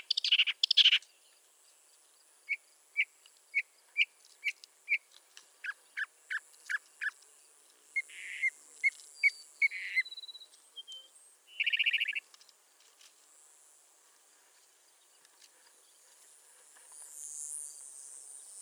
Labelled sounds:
Northern Mockingbird (Mimus polyglottos)
- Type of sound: song